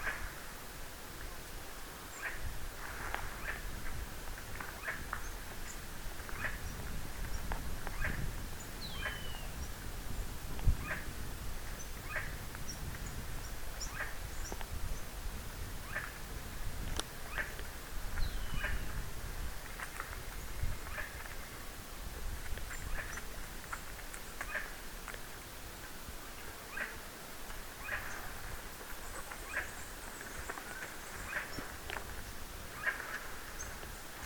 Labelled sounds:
Colombian Chachalaca (Ortalis columbiana)
- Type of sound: call